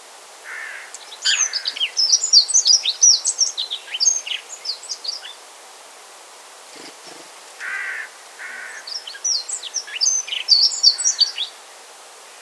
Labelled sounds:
Dunnock (Prunella modularis)
- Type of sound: song